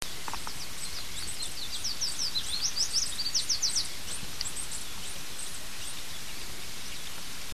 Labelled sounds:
Lacrimose Mountain Tanager (Anisognathus lacrymosus)
- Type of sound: song
- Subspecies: yariguierum
- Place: Lepipuerto, Serrania de los Yariguies, Colombia
- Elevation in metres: 2900